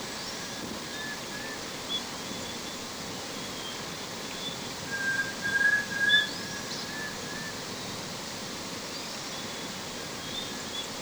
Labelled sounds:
Rufous-faced Antpitta (Grallaria erythrotis)
- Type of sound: song